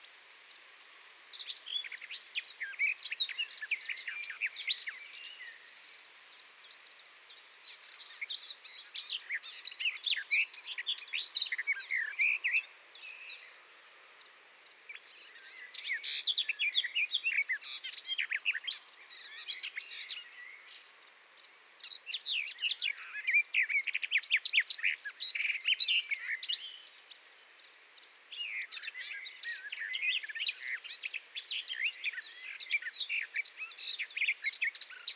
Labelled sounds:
Garden Warbler (Sylvia borin)
- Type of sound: song
- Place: Arrondissement de Rouen (near Yville-sur-Seine), Seine-Maritime, Normandie, France
- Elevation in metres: 0
- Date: 2022-05-19 11:58